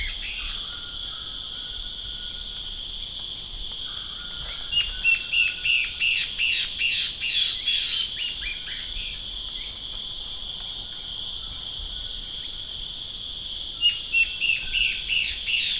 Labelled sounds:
Peruvian Warbling Antbird (Hypocnemis peruviana)
- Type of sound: song